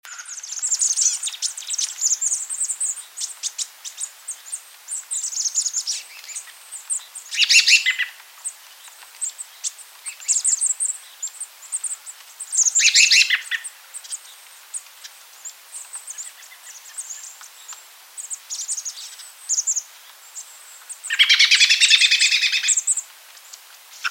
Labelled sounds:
Chestnut-backed Chickadee (Poecile rufescens)
- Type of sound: call
- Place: Fort Stevens SP (Coffenbury Lake), Clatsop County, Oregon, United States
- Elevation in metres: 10
- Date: 2019-02-25 16:24